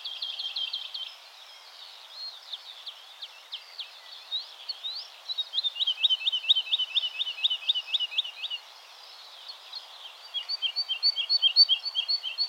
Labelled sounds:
Woodlark (Lullula arborea)
- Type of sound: song